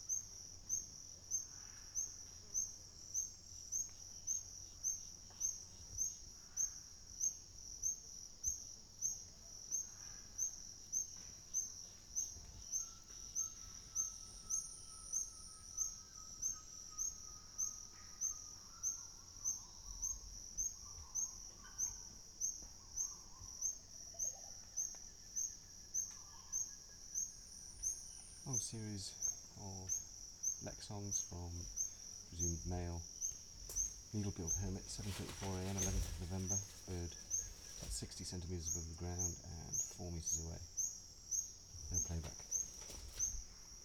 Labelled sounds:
Needle-billed Hermit (Phaethornis philippii)
- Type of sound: song